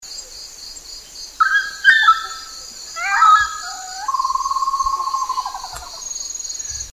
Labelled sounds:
Orange-footed Scrubfowl (Megapodius reinwardt)
- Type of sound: song
- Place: Flores, East of Labuanbajo, Indonesia
- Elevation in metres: 360
- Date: 2015-06-28 18:30